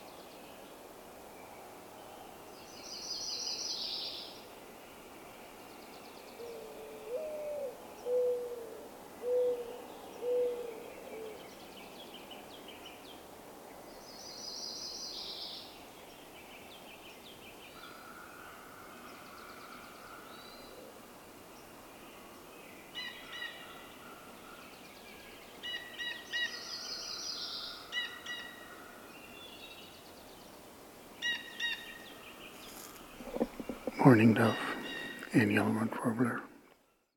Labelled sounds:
Myrtle Warbler (Setophaga coronata)